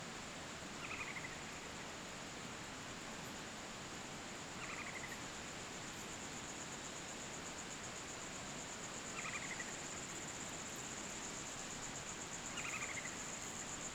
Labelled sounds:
Lineated Woodpecker (Dryocopus lineatus)
- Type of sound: song
- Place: Manu, Manu, Madre de Dios, Peru
- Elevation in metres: 340
- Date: 2017-10-23 11:00